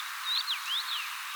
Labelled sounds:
Common Rosefinch (Carpodacus erythrinus)
- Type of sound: call
- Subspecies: grebnitskii
- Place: Baikal Ringing Station, Tankhoy, Irkutsk, Russian Federation
- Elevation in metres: 440
- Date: 2018-05-24 06:07